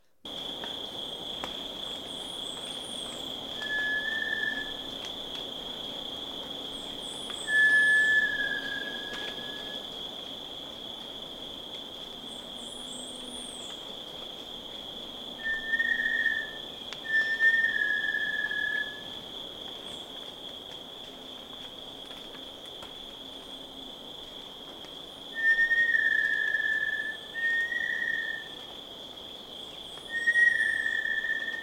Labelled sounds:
Little Tinamou (Crypturellus soui)
- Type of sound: song
- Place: Inspección de Policía Virolín Cuchilla de la Vieja (Costilla del Fara), Virolín, Charalá, Santander, Colombia
- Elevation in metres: 1750